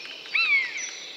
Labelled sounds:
Common Buzzard (Buteo buteo)
- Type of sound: flight call
- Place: Arrondissement d'Avesnes-sur-Helpe (near Locquignol), Nord, Hauts-de-France, France
- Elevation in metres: 160
- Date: 2024-03-26 11:00
- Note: SNR 20dB(ISO/ITU)